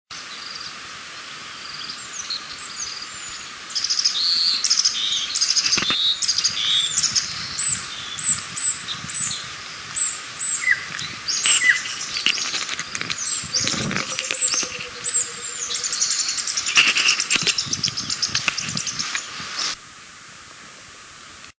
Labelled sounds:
Thick-billed Weaver (Amblyospiza albifrons)
- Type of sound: song
- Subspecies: albifrons
- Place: Kruger National Park, South Africa
- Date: 2004-03-12